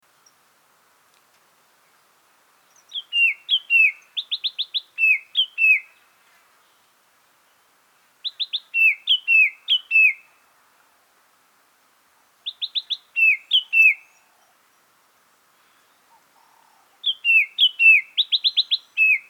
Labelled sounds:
White-throated Robin-Chat (Cossypha humeralis)
- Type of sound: song
- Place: Polokwane Game Reserve, Polokwane, Limpopo, South Africa
- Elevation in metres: 1300
- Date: 2019-10-29 09:04